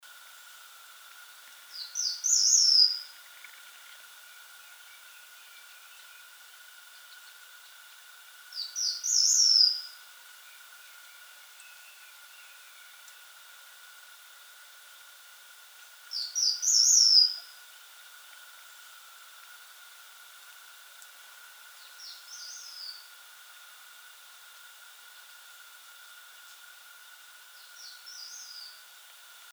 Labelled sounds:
Sulawesi Bush Warbler (Locustella castanea)
- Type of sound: song
- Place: Wolo, Kolaka Regency, South East Sulawesi, Indonesia
- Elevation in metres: 2000
- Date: 2018-09-20 10:37
- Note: Novel song type. This could be a new taxon. Playback experiments suggested that this taxon makes two song types, one of which is similar to those from other parts of Sulawesi (e.g. XC601681, XC601699), the other being this song. It is possible that the two song types are made by different members of a pair, but this requires confirmation